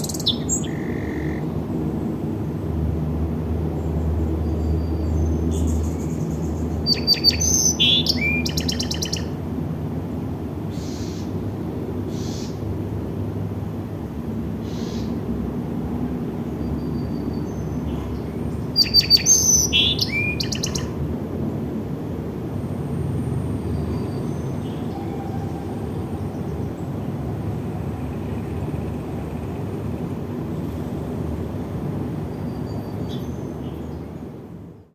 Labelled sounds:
Song Sparrow (Melospiza melodia)
- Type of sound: song